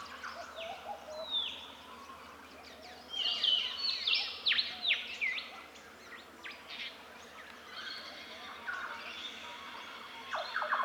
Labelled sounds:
Rufous Whistler (Pachycephala rufiventris)
- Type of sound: song